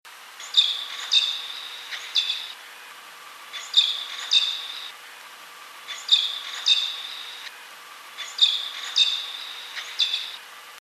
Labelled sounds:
Peregrine Falcon (Falco peregrinus)
- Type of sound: call
- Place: Londrina - PR, Brazil
- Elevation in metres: 600
- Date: 2010-04-03 16:35
- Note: One falcon flying by my neighborhood